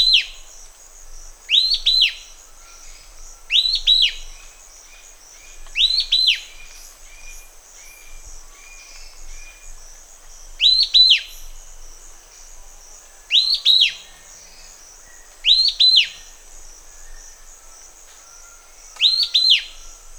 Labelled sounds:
Dot-backed Antbird (Hylophylax punctulatus)
- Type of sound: canto